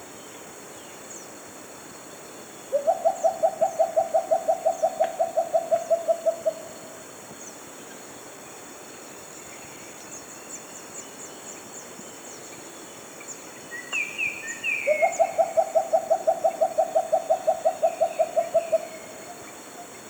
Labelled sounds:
Philippine Coucal (Centropus viridis)
- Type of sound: song